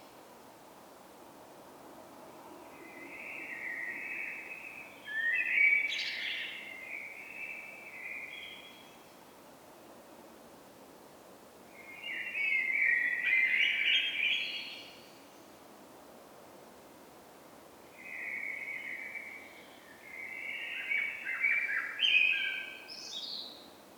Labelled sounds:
Common Blackbird (Turdus merula)